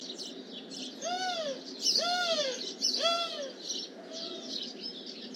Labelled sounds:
Eurasian Collared Dove (Streptopelia decaocto)
- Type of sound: flight call
- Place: Gerani, Chania, Crete, Greece
- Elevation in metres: 5
- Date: 2013-05-03 07:00